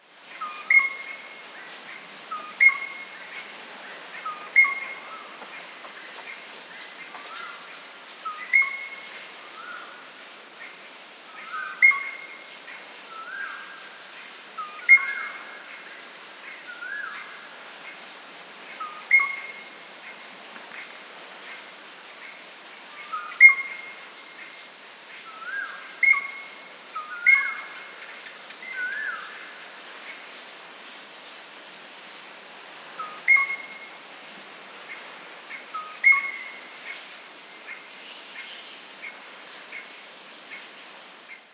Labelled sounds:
Greater Racket-tailed Drongo (Dicrurus paradiseus)
- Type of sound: song
- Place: Ko Adang, Tarutao National Marine Park, Thailand
- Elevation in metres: 10
- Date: 2016-04-18 07:00